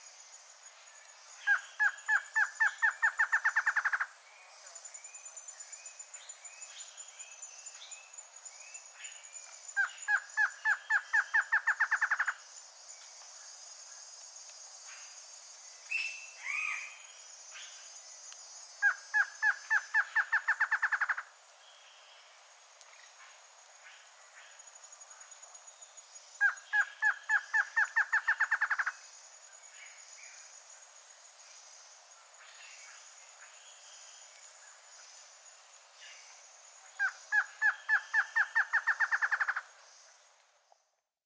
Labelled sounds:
Sooretama Slaty Antshrike (Thamnophilus ambiguus)
- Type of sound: song
- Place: Reserva Ecológica de Guapi Açu (REGUA), RJ, Brazil
- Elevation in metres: 30
- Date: 2015-09-17 10:00